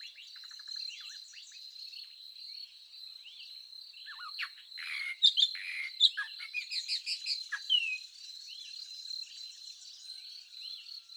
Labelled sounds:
Blue Mockingbird (Melanotis caerulescens)